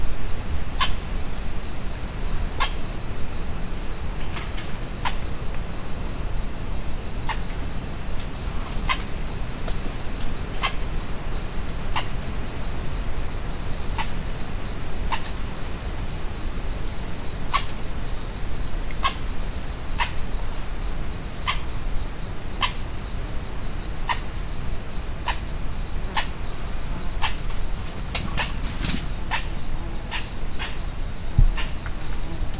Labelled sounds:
Peruvian Recurvebill (Syndactyla ucayalae)
- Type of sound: call
- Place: CM2, PE (Rio Amigillos), Peru
- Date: 2007-11-23 08:10
- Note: track T1565. Habitat: Bamboo. Weather: Cool, cloudy. Perch height: 1m. Distance to observer: 6m. Id-ed by: Voice. Sex of main vocalizer: ?. Number vocalizing: 1